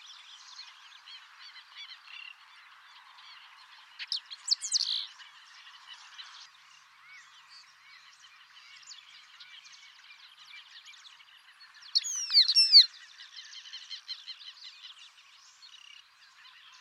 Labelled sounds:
Yellow-winged Blackbird (Agelasticus thilius)
- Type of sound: song